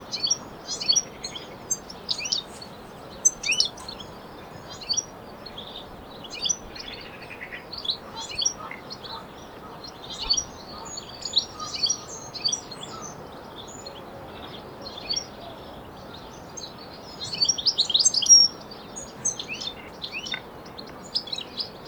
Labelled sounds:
European Goldfinch (Carduelis carduelis)
- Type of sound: subsong
- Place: Great Britain (near Saint Mellons), Cardiff, Wales, United Kingdom
- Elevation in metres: 10
- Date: 2021-02-23 08:27